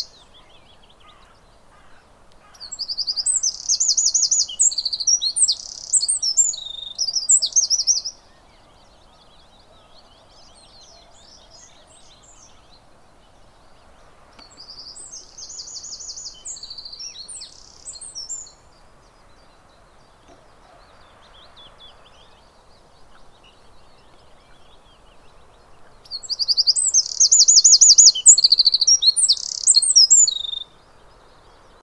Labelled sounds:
Eurasian Wren (Troglodytes troglodytes)
- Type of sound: song